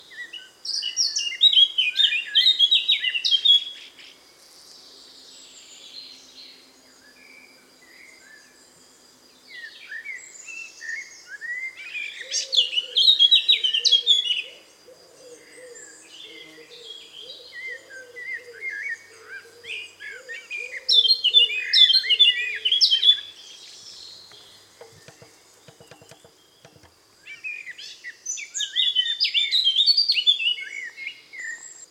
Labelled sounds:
Eurasian Blackcap (Sylvia atricapilla)
- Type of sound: song
- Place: Hermeray, Yvelines, Île-de-France, France
- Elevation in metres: 160
- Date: 2020-06-02 19:00